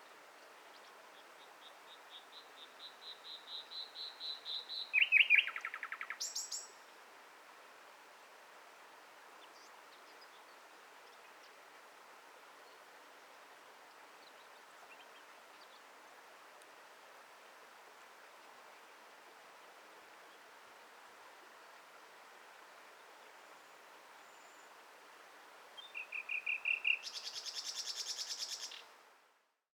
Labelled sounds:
Common Nightingale (Luscinia megarhynchos)
- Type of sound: song